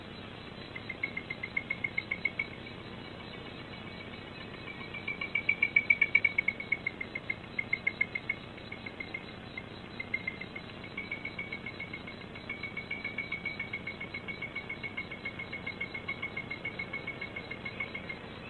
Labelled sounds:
Crested Honey Buzzard (Pernis ptilorhynchus)
- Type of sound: call
- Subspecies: orientalis
- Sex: female
- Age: adult
- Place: Northern Taiwan, Taiwan
- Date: 2021-07-07 08:24